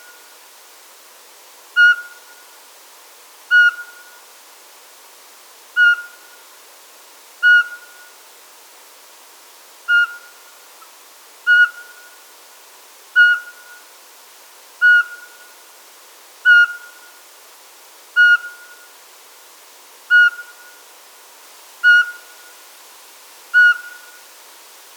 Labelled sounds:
Eurasian Pygmy Owl (Glaucidium passerinum)
- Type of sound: song